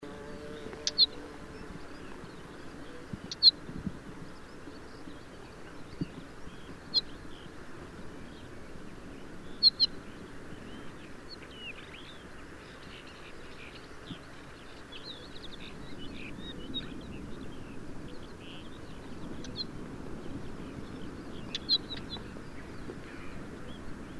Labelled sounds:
Northern Wheatear (Oenanthe oenanthe)
- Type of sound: call, song
- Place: Coll de Pal, Bagà, Catalunya, Spain
- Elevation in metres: 1900
- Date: 2019-05-01 10:30